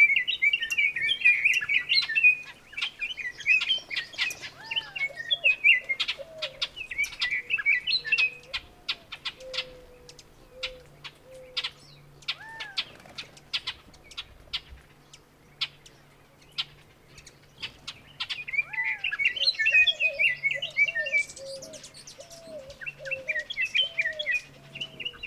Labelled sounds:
Scott's Oriole (Icterus parisorum)
- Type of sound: song